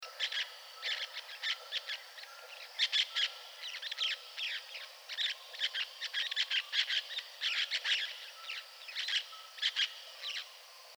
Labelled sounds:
Scaly-headed Parrot (Pionus maximiliani)
- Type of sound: flight call
- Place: Reserva Ecológica dos Petroleiros, Tinguá, Nova Iguaçu, RJ, Brazil
- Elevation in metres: 100
- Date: 2016-06-09 15:00
- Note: A flock ( 12 individuals) in flight. Reserva Ecologica dos Petroleiros, Tinguá